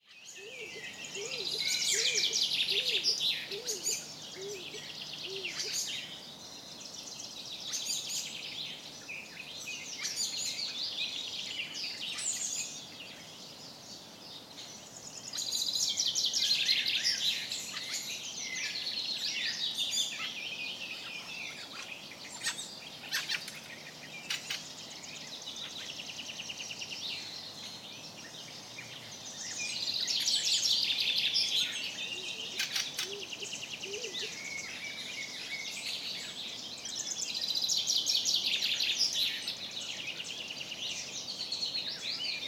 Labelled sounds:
Stock Dove (Columba oenas)
- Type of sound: song
- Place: Viikki-Vanhankaupunginlahti, Helsinki, Uusimaa, Finland
- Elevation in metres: 0
- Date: 2019-06-08 08:25